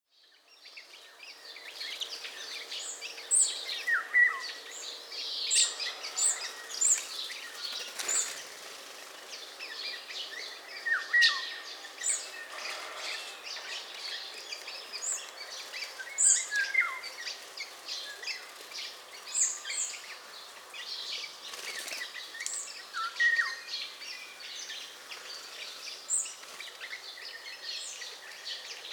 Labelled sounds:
Hawfinch (Coccothraustes coccothraustes)
- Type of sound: call
- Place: Pusztaeldorado (near Tiszagyenda), Tiszafüred District, Jász-Nagykun-Szolnok, Hungary
- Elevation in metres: 80
- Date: 2021-07-14 6:09